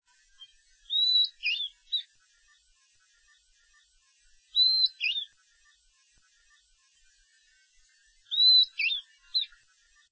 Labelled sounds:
Southern Beardless Tyrannulet (Camptostoma obsoletum)
- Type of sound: call
- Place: Reserva El Cachapé, Chaco -26.54, -59.00, Argentina
- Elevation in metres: 50
- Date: 2005-10-24 17:00
- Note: One bird of unknown sex calling near its nest, open Prosopis woodland